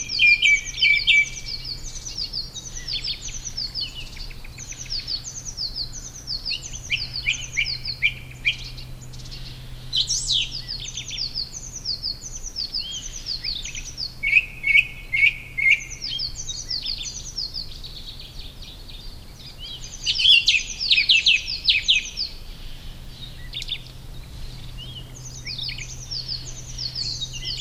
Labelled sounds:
Song Thrush (Turdus philomelos)
- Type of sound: song